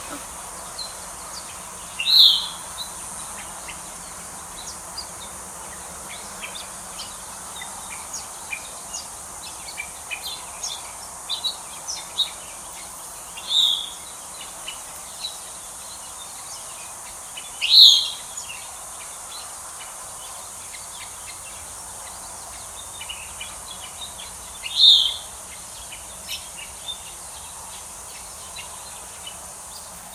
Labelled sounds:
Thick-billed Kingbird (Tyrannus crassirostris)
- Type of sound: call
- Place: Hassayampa River Preserve, Maricopa County, Arizona, United States
- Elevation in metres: 600
- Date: 2017-07-12 09:30